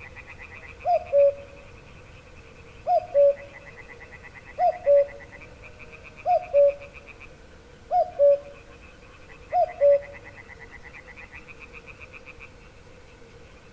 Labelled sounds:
Common Cuckoo (Cuculus canorus)
- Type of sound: song